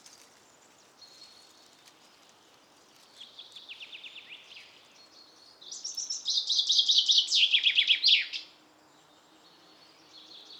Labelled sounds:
Common Chaffinch (Fringilla coelebs)